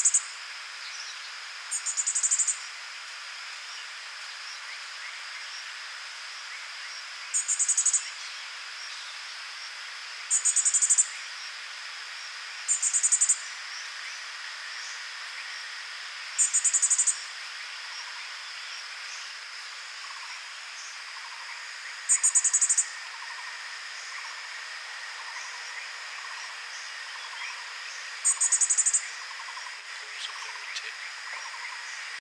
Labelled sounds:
Chestnut-bellied Tit (Sittiparus castaneoventris)
- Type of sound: call